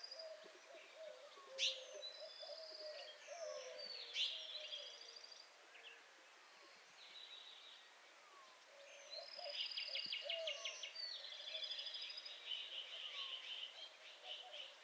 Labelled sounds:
Montezuma Quail (Cyrtonyx montezumae)
- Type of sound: call
- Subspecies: mearnsi
- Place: Portal, Arizona, United States
- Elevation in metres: 1400
- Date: 2015-05-13 05:25
- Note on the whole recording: primarily faint soft-contact calls, also male song-call faintly